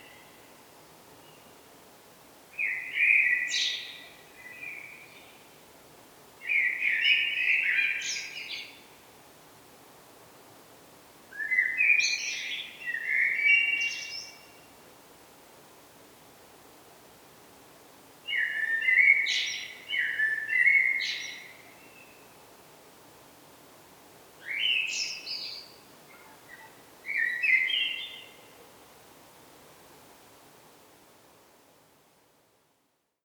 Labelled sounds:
Common Blackbird (Turdus merula)
- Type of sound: song